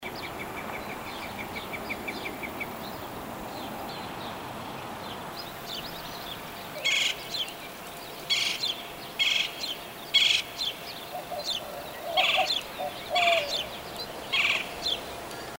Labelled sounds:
Golden-fronted Woodpecker (Melanerpes aurifrons)
- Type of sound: call
- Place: Garner State Park, Uvalde Co., Texas, United States
- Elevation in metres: 420
- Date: 2013-06-28 17:30